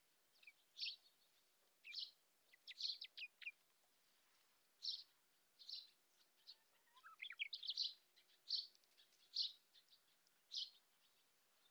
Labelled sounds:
Manchurian Bush Warbler (Horornis canturians)
- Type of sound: song